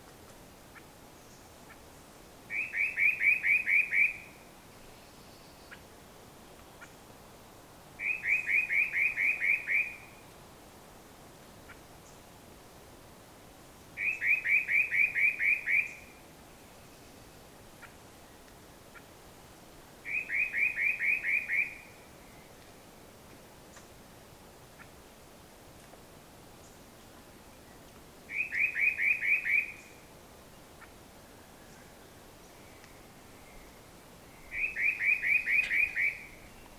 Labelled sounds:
Spot-breasted Parrotbill (Paradoxornis guttaticollis)
- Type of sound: call